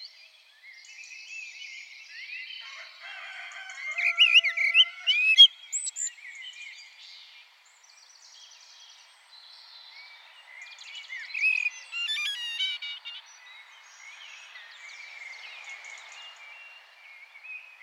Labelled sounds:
Common Blackbird (Turdus merula)
- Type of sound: song